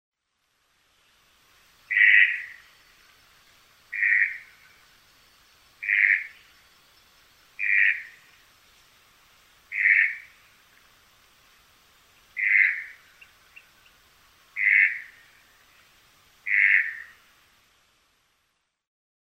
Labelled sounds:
Green-billed Toucan (Ramphastos dicolorus)
- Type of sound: song
- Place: Parque Nacional Itatiaia (Hotel Simon), Rio de Janeiro, Brazil
- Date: 2004-02-19